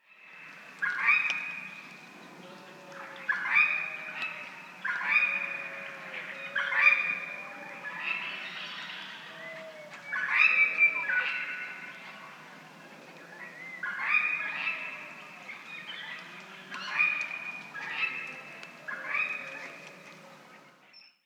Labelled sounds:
Regent Parrot (Polytelis anthopeplus)
- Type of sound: call
- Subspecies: anthopeplus
- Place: Tomingley Rd, Dryandra Woodland, Western Australia, Australia
- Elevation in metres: 340
- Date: 2017-07-31 08:00